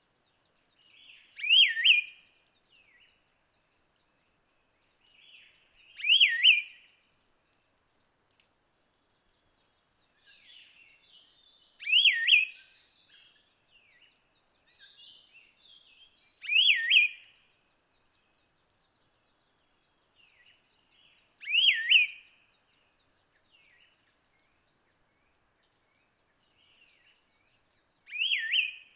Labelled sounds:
Variegated Laughingthrush (Trochalopteron variegatum)
- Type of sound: song